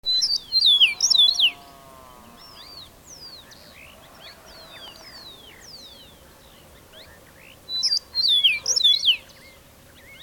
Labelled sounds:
Eastern Meadowlark (Sturnella magna)
- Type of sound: song
- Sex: male
- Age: adult
- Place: Don Matías, Antioquia, Colombia
- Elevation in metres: 2300
- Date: 2020-08-11 06:16